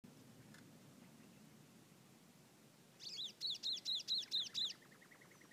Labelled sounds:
Grey Honeyeater (Conopophila whitei)
- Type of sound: call
- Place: Hale, Macdonnell Shire, Northern Territory, Australia
- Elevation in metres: 500
- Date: 2017-10-13 10:00
- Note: Single bird feeding on lerp and calling in a small stand of mature Mulga (Acacia aneura). Call is a non-standard variation which I've heard other birds perform occasionally before but this is the only time I've been able to record it. Rains the night before triggered calling in Grey Honeyeaters at several sites on that day. Bird repeated the same phrase over a dozen times (this was the only clip recorded without camera shutter sounds) Recording were made on iPhone 6 places at the base of the tree the bird was in using the native 'voice memo' app